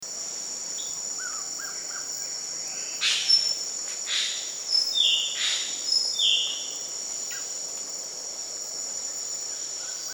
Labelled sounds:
Hair-crested Drongo (Dicrurus hottentottus)
- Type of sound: song
- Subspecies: leucops
- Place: Toraut, Sulawesi, Indonesia
- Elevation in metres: 240
- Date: 2017-08-10 11:22